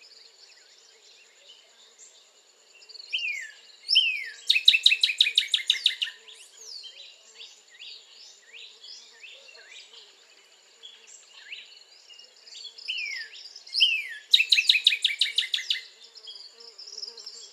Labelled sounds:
Northern Cardinal (Cardinalis cardinalis)
- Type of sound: song